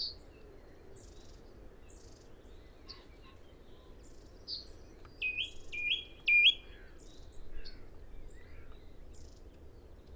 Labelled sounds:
Song Thrush (Turdus philomelos)
- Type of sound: song